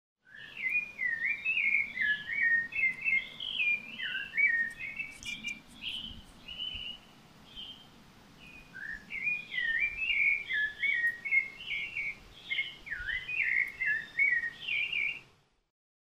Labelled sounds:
Rufous-bellied Thrush (Turdus rufiventris)
- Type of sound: song
- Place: Monte Hermoso, Monte Hermoso, Buenos Aires, Argentina
- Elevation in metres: 10
- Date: 2017-11-09 04:00
- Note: Canta por la madrugada